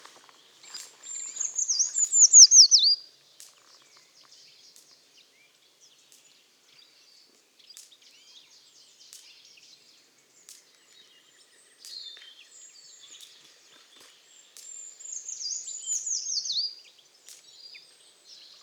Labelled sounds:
Eurasian Treecreeper (Certhia familiaris)
- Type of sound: song
- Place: Viry, Jura, Bourgogne-Franche-Comté, France
- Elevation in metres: 800
- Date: 2021-02-28 15:00